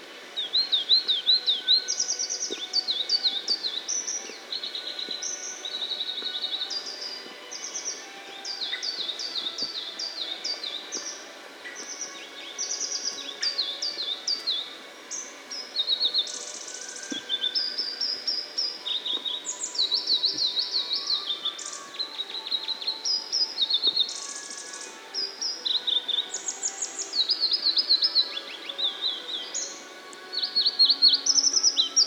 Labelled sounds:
White-backed Woodpecker (Dendrocopos leucotos)